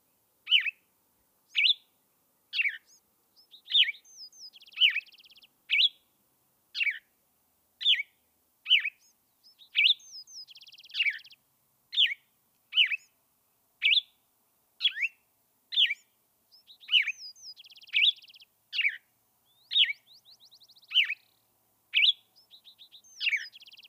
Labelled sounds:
Grey Vireo (Vireo vicinior)
- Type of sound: song